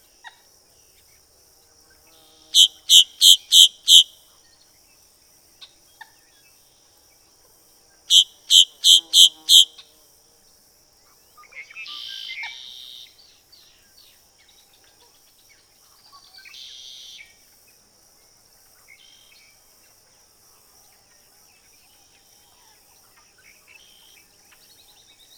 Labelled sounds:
Boat-tailed Grackle (Quiscalus major)
- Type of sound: song